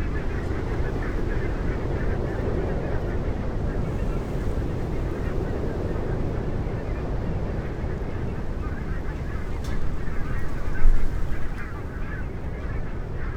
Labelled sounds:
Barnacle Goose (Branta leucopsis)